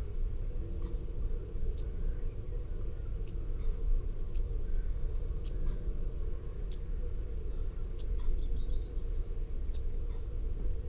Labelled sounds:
Corn Bunting (Emberiza calandra)
- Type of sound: call